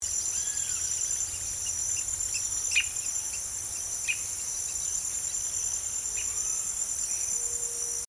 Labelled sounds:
Masked Water Tyrant (Fluvicola nengeta)
- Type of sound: call
- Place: Reserva Ecológica de Guapi Açu (REGUA), RJ, Brazil
- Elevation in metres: 30
- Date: 2017-11-04 17:30